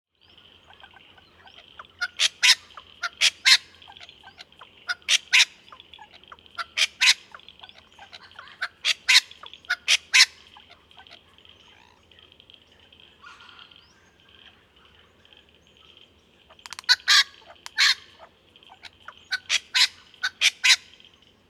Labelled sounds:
Little Wattlebird (Anthochaera chrysoptera)
- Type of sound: song
- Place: Bulli Tops, New South Wales, Australia
- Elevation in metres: 380
- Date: 2019-08-05 07:30